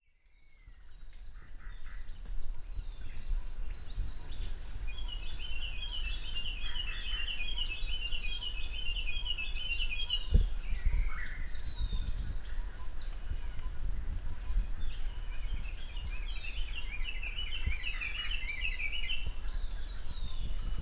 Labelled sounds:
Grey Longbill (Macrosphenus concolor)
- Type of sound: song
- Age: adult
- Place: Atewa Range Forest Reserve, Eastern Region, Ghana
- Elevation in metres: 340
- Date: 2023-08-20 12:00
- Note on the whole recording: Bright, spritely song from bird near start of track ascending through forest. Not seen